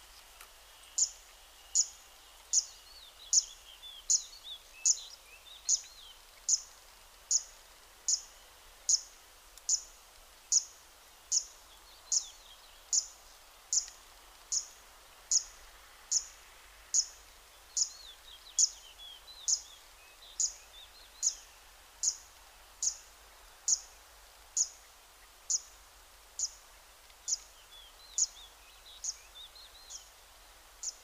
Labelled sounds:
Zitting Cisticola (Cisticola juncidis)
- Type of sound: song